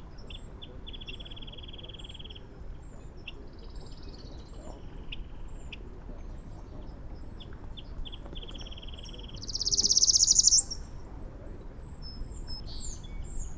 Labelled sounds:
Northern Parula (Setophaga americana)
- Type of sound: song